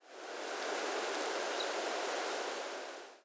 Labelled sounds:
Ortolan Bunting (Emberiza hortulana)
- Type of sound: call, flight call, plik call
- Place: Tychy Hetmańska (near Tychy), Tychy, śląskie, Poland
- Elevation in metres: 260
- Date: 2019-09-25 01:26